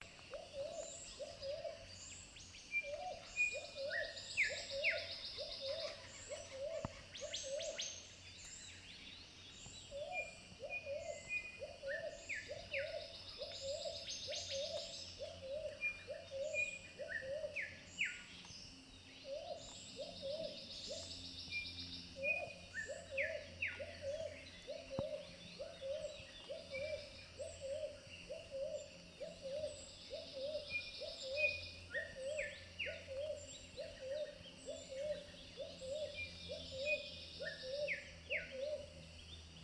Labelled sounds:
Great Cuckoo-Dove (Reinwardtoena reinwardti)
- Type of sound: song
- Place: Varirata National Park, National Capital District, Papua New Guinea
- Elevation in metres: 850
- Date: 2014-10-08 10:00
- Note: A bird calling. Good wheather. Amplified 10 db